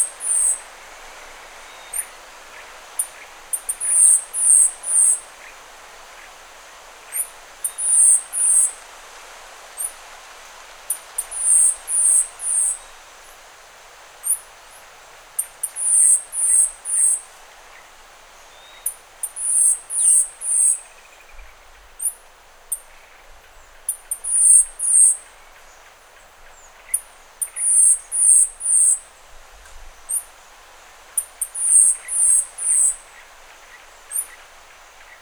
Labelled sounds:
Pectoral Sparrow (Arremon taciturnus)
- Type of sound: song